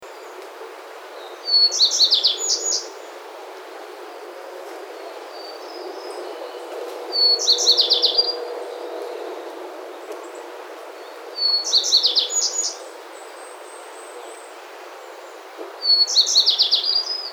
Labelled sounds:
Tristram's Bunting (Emberiza tristrami)
- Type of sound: song
- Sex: male
- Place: Bishui National Nature Reserve area (2), Heilongjiang, China
- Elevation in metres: 300
- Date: 2012-07-06 08:30
- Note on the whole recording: In tall, natural mixed woodland along the river, singing from mid canopy close to the river. Almost certainly the same male as on XC114227